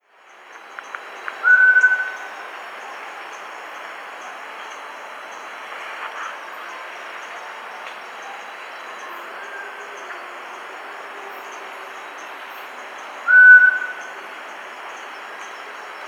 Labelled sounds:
Sulawesi Scops Owl (Otus manadensis)
- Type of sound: song
- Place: Gunung Mahawu, Minahasa, North Sulawesi, Indonesia
- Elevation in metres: 1200
- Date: 2023-07-30 18:27